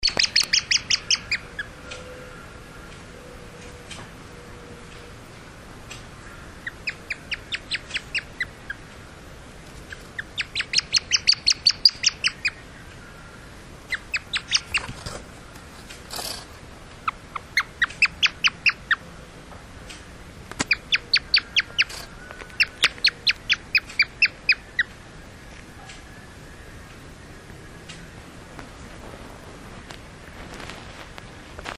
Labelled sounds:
Hornby's Storm Petrel (Hydrobates hornbyi)
- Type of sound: call
- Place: Lima, grounds of Museo de Historia Natural, Peru
- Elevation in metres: 100
- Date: 2011-06-06 19:00
- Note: juvenile? Recovered in the city and brought to the Museum